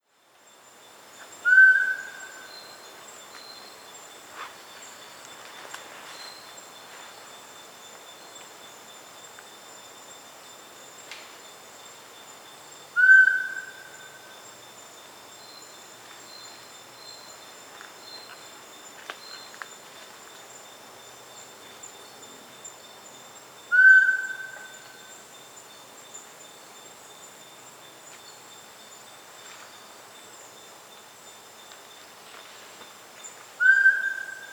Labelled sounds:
Sulawesi Scops Owl (Otus manadensis)
- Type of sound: song
- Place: Sulawesi: Tangkoko lowlands, Indonesia
- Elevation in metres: 20
- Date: 2023-07-25 18:22